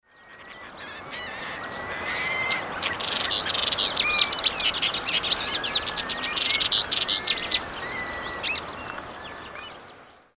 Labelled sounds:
Chestnut-throated Seedeater (Sporophila telasco)
- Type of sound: song
- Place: Manabí: Pedernales, Ecuador
- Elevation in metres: 30